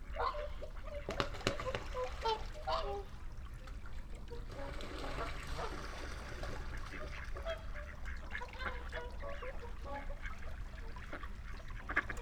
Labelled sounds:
Whooper Swan (Cygnus cygnus)